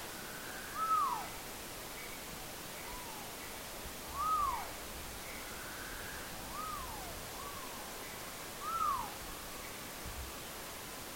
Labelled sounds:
Bar-tailed Trogon (Apaloderma vittatum)
- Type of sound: call